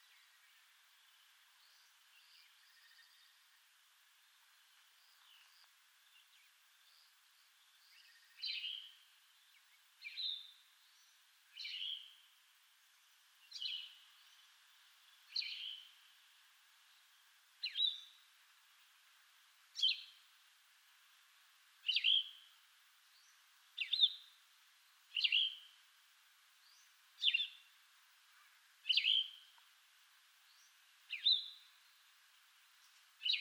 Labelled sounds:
Plumbeous Vireo (Vireo plumbeus)
- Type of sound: song